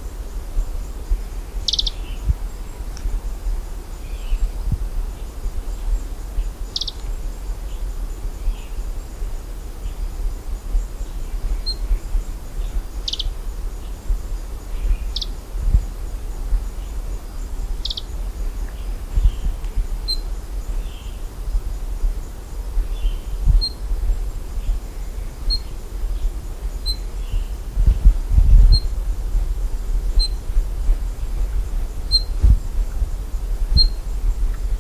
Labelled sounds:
Ultramarine Flycatcher (Ficedula superciliaris)